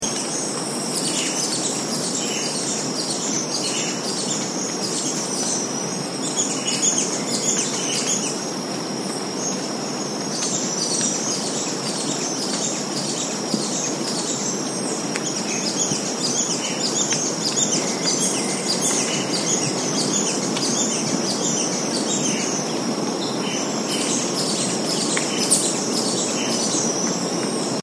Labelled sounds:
Violet-fronted Brilliant (Heliodoxa leadbeateri)
- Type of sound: call
- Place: Old rd Cochabamba - V. Tunari, Camp 4; Carrasco NP, Cochabamba, Bolivia
- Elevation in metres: 1000
- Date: 1997-02-11 7:01
- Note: Between 1350 and 1400 m